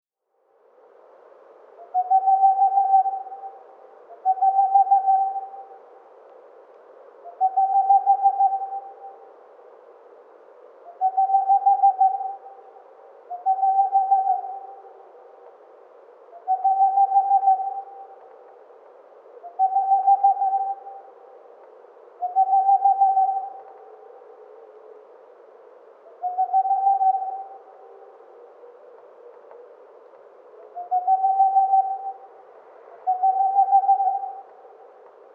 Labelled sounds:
Boreal Owl (Aegolius funereus)
- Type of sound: song
- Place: Hoge Venen, Liége, Belgium
- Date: 2009-03-21 21:00
- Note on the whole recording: Exact location not given